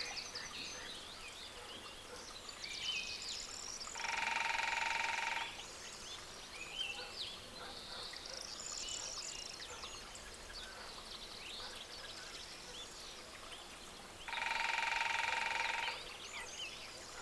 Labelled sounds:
Lesser Spotted Woodpecker (Dryobates minor)
- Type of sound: drumming